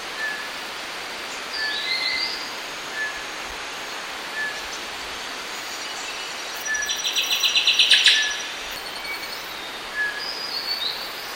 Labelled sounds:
Maroon-breasted Philentoma (Philentoma velata)